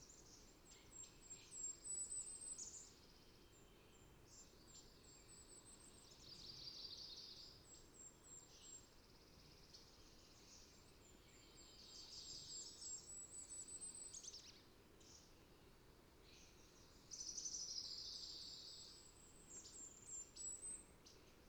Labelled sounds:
Golden-crowned Kinglet (Regulus satrapa)
- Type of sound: song
- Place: John Prince Research Forest, Canada
- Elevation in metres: 750
- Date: 2022-05-17 06:00